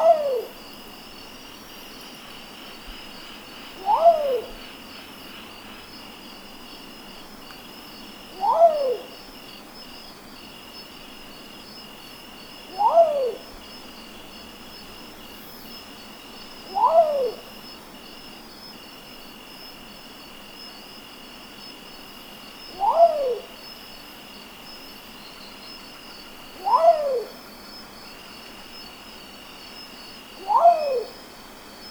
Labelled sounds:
Long-tailed Potoo (Nyctibius aethereus)
- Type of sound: canto